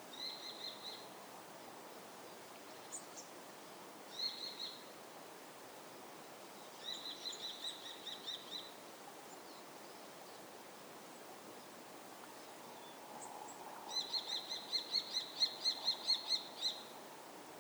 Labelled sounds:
Common Kestrel (Falco tinnunculus)
- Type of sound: call